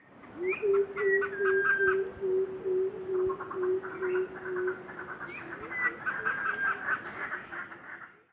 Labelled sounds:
Black-throated Coucal (Centropus leucogaster)
- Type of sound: song
- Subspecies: leucogaster
- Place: Forêt de Boukitingo, Oussouye, Casamance, Senegal
- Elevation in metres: 30
- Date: 2019-07-04 07:30